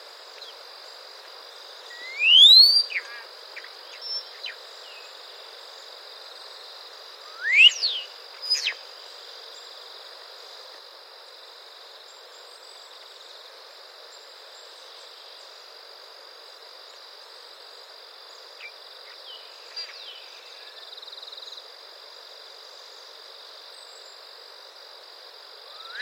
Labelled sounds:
Apo Myna (Goodfellowia miranda)
- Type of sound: call
- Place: Mount Kitanglad Range Natural Park (near Malaybalay City), Bukidnon, Northern Mindanao, Philippines
- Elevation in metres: 1900
- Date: 2016-03-25 07:00